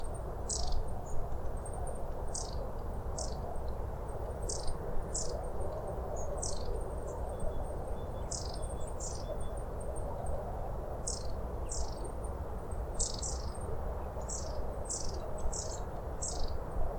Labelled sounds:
Long-tailed Tit (Aegithalos caudatus)
- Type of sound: call
- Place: Geel, Antwerpen, Vlaanderen, Belgium
- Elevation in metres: 20
- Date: 2017-01-20 08:50